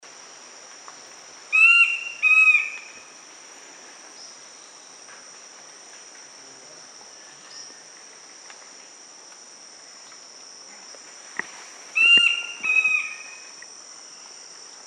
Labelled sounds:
Blue-black Kingfisher (Todiramphus nigrocyaneus)
- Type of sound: song
- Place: near Malagufuk, Klasow Valley, Sorong, Papua Barat, Indonesia
- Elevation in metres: 100
- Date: 2018-11-15 11:58
- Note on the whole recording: (not sure about ID of island leaf warbler in the background)